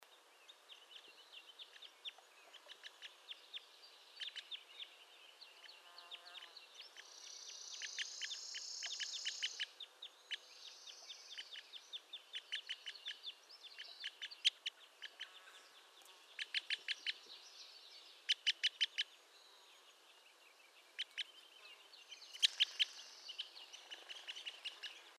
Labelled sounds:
Cassia Crossbill (Loxia sinesciuris)
- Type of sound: call
- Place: Diamondfield Jack Campground, South Hills, Sawtooth National Forest, Cassia County, Idaho, United States
- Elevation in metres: 2100
- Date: 2018-06-13 08:06